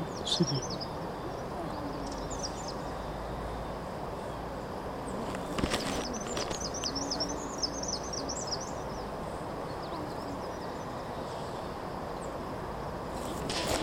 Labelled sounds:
White-shouldered Fairywren (Malurus alboscapulatus)
- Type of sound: call